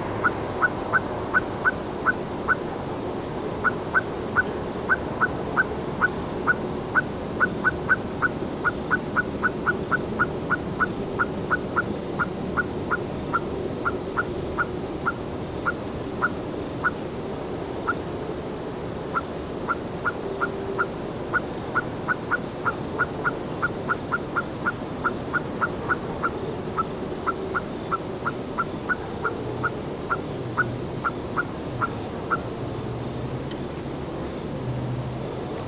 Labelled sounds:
Common Poorwill (Phalaenoptilus nuttallii)
- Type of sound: flight call